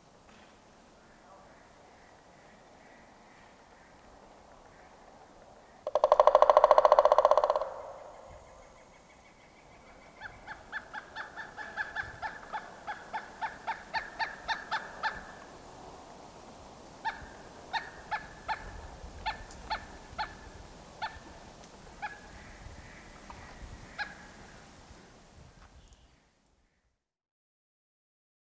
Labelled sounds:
Pileated Woodpecker (Dryocopus pileatus)